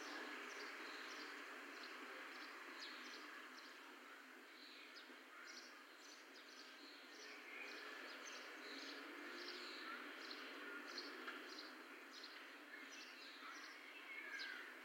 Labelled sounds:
Common Blackbird (Turdus merula)